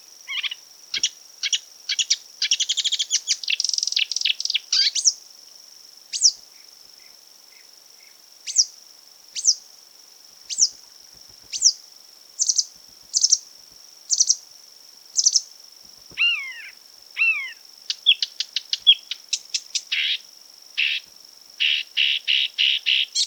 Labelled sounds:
Marsh Warbler (Acrocephalus palustris)
- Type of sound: song